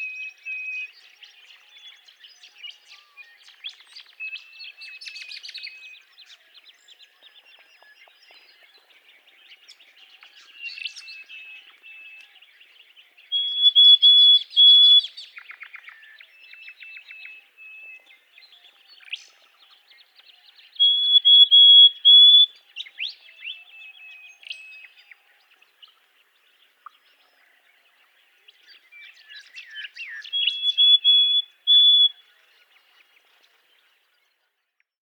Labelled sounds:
Pied Honeyeater (Certhionyx variegatus)
- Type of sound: song